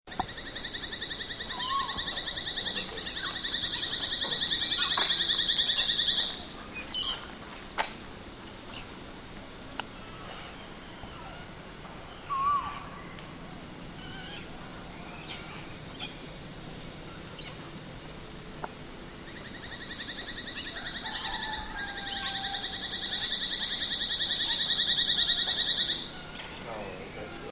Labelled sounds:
Blue Paradise Flycatcher (Terpsiphone cyanescens)
- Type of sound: song
- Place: Palawan; near Sabang, Philippines
- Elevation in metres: 15
- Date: 2010-04-23
- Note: Previously published on AVoCet as AV10867. Certainty: 100%. ID determined by: not specifically indicated; recordist normally sees birds recorded and indicates if any question. GPS: estimate from Google Earth